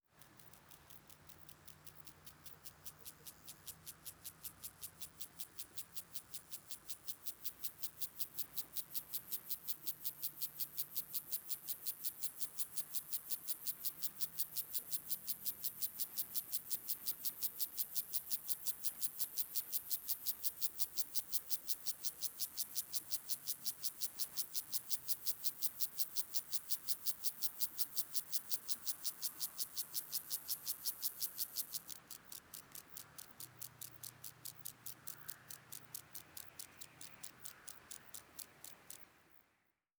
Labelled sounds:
Gomphocerus sibiricus
- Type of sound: calling song
- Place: Grau Roig, Encamp, Andorra
- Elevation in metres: 2300
- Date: 2023-08-12 17:15
- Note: High-pass filtered. f3 + 2x em258 module + 2x vxlr pro